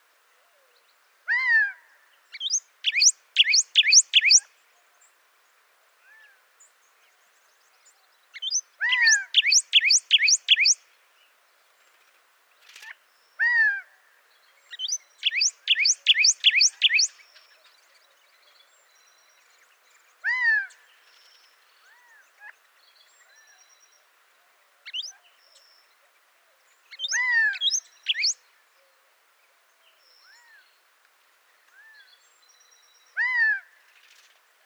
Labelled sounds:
Northern Cardinal (Cardinalis cardinalis)
- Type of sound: song